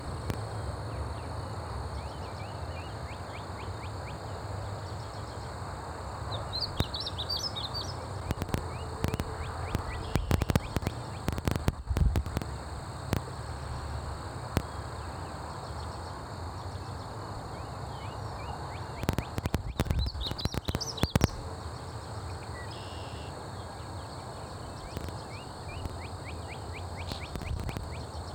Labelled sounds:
Painted Bunting (Passerina ciris)
- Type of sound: song
- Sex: male
- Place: 6 (near Bossier City), Bossier Parish, Louisiana, United States
- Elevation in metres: 50
- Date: 2015-05-02 08:45
- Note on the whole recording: Wind noise. Fol xc277612 Second-year male